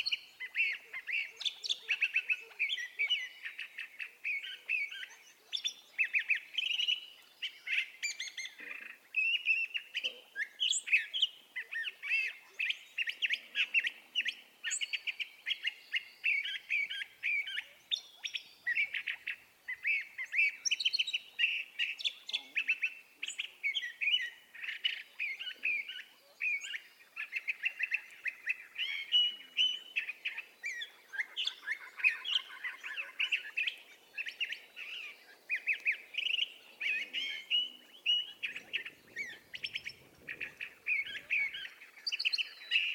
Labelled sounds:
Curve-billed Thrasher (Toxostoma curvirostre)
- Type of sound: song